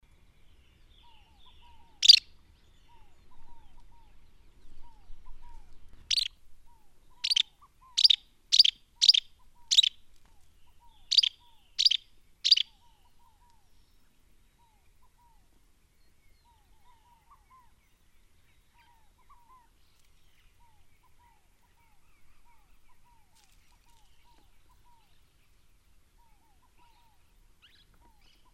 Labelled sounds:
Tawny-crowned Pygmy Tyrant (Euscarthmus meloryphus)
- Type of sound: call
- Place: Palmeiras, Chapada Diamantina, Bahia., Brazil
- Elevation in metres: 750
- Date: 2001-11-21 05:58
- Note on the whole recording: caatinga - same bird as in XC81556